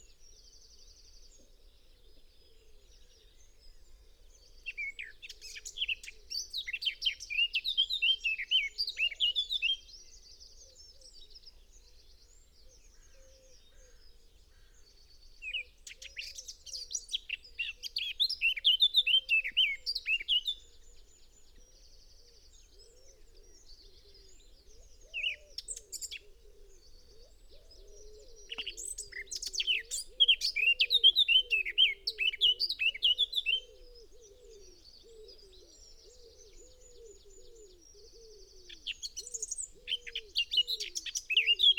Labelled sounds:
Eurasian Blackcap (Sylvia atricapilla)
- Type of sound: song